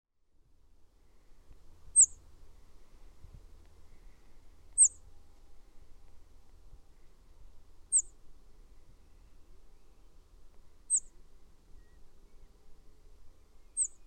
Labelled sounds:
Rock Bunting (Emberiza cia)
- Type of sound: call, flight call
- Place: Maccagno con Pino e Veddasca, Provincia di Varese, Lombardia, Italy
- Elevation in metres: 1200
- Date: 2016-03-14 11:30
- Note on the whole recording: Two birds calling, probably a couple